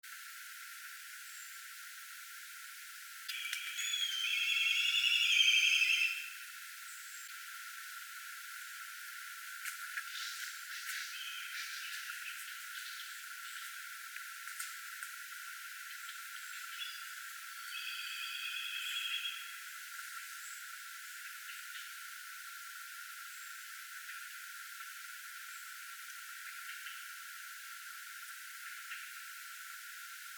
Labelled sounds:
Black Kite (Milvus migrans)
- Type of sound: call
- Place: Cheboksary, gorod Cheboksary, Chuvashia, Russian Federation
- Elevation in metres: 170
- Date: 2016-08-07 10:00